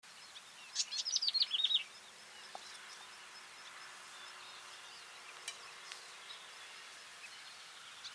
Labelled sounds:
Yellow-bellied Prinia (Prinia flaviventris)
- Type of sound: call
- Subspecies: sonitans
- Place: Donggang Township, Pingtung County, Taiwan Province, Taiwan
- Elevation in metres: 0
- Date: 2017-05-18 08:00
- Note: The recording was made from the edge of the boardwalk that runs along the eastern side of Dapeng Bay, where there are a long row of small trees. This Prinia landed in a nearby tree, sang once and quickly departed